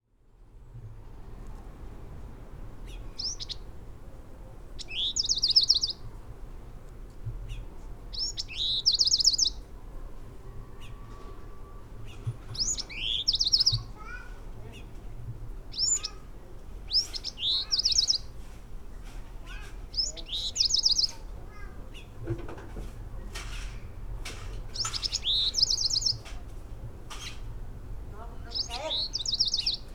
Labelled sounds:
Bewick's Wren (Thryomanes bewickii)
- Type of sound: song
- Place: Tlalpan (near Ciudad de México), Ciudad de México, Mexico
- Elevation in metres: 2500
- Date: 2016-09-08 08:30
- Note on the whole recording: Ornitronik Microphone parabolic 23 inches and tascam DR-40 recorder